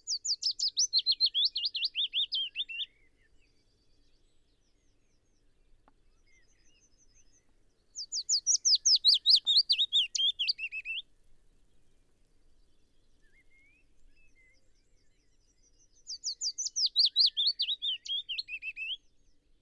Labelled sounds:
Willow Warbler (Phylloscopus trochilus)
- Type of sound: song